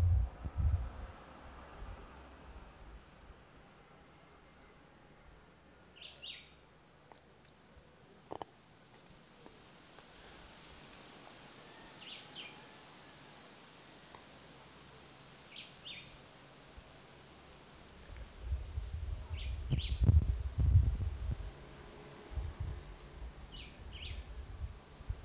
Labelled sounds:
Black-whiskered Vireo (Vireo altiloquus)
- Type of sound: song